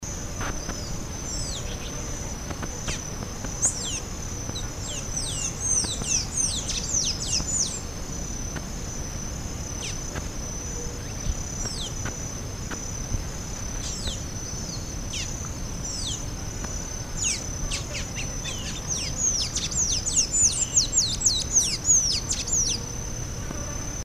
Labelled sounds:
Blue-grey Tanager (Thraupis episcopus)
- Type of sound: call, song
- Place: Parauapebas, Para, Brazil
- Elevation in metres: 550
- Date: 2011-08-25 10:30